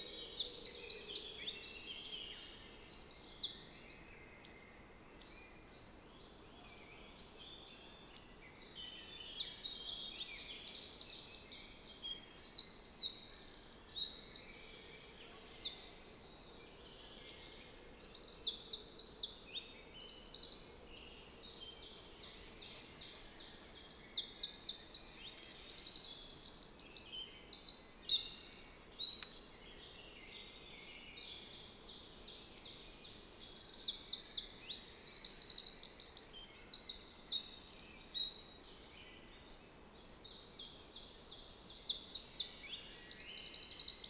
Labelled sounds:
Eurasian Wren (Troglodytes troglodytes)
- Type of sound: song